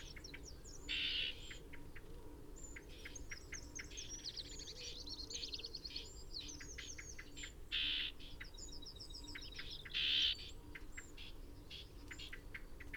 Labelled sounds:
Common Whitethroat (Curruca communis)
- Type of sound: call